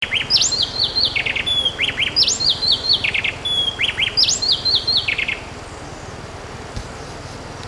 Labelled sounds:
Bay Wren (Cantorchilus nigricapillus)
- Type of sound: song
- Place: Quebrada Campeón, Fresno, Tolima, Colombia
- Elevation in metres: 1600
- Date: 2016-07-28 07:00